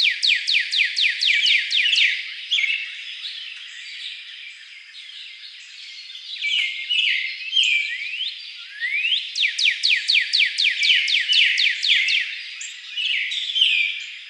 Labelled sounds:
Northern Cardinal (Cardinalis cardinalis)
- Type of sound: call